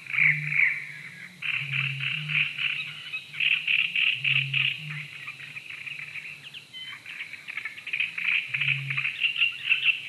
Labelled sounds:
Great Reed Warbler (Acrocephalus arundinaceus)
- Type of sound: song